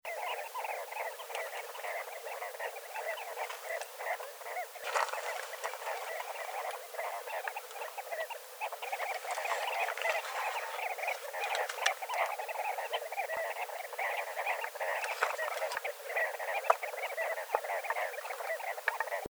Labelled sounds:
Chestnut-bellied Sandgrouse (Pterocles exustus)
- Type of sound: flight call
- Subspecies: hindustan
- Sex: male
- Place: Jethwai, Jaisalmer, Rajasthan, India
- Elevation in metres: 220
- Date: 2013-01-21 17:45